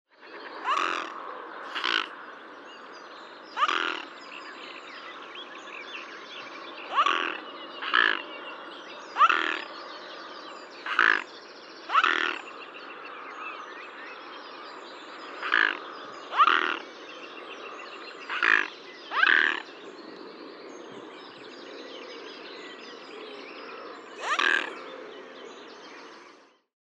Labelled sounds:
Mute Swan (Cygnus olor)
- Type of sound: call
- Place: Villars-les-Dombes, Ain, Rhône-Alpes, France
- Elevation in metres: 280
- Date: 2011-05-21